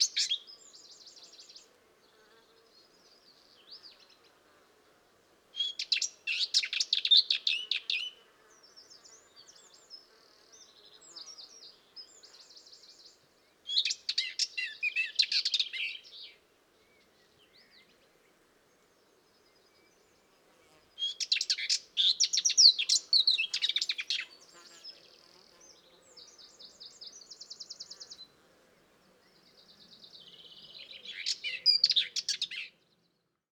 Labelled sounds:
Subalpine Warbler (Sylvia cantillans)
- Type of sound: song